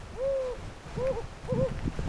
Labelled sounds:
Desert Owl (Strix hadorami)
- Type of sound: call
- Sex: female
- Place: מצפה טלקרון (near Neve Zohar), Be'er Sheva, South District, Israel
- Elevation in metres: -320
- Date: 2022-03-17 21:23
- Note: Short segment because the rest of the recording featured heavy interference from people talking. Female of a pair responding to (short) playback, recorded from about 10m away